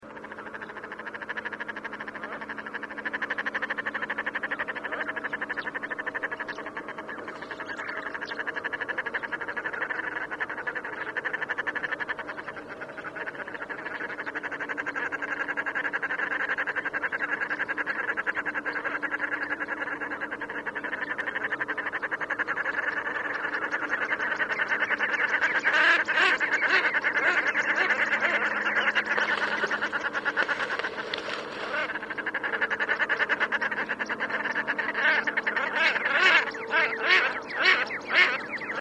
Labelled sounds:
Common Shelduck (Tadorna tadorna)
- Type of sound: call
- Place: Fraga, Baix Cinca, Aragó, Spain
- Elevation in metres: 100
- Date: 2018-03-29 10:30